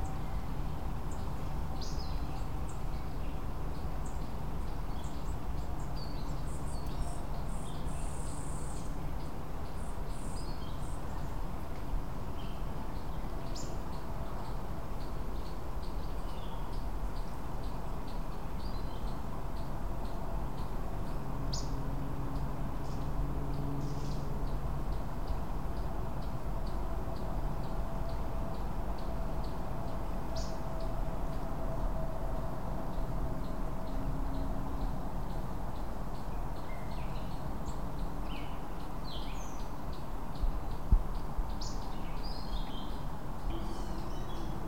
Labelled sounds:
Acadian Flycatcher (Empidonax virescens)